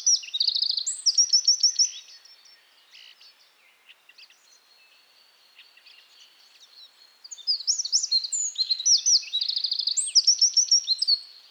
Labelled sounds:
Eurasian Wren (Troglodytes troglodytes)
- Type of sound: song